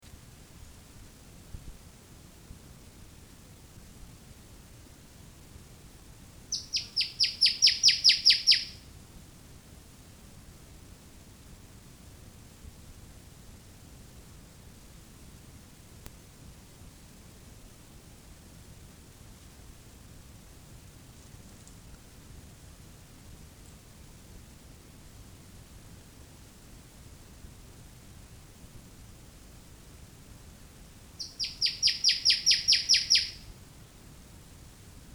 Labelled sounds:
Rufous Scrubbird (Atrichornis rufescens)
- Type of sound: song
- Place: Lamington National Park (near O'reilly), Queensland, Australia
- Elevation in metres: 900
- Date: 1992-12-03 08:30
- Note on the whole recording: Obviously, I did not see the indivual vocalize. It was either seeing or recording with this bird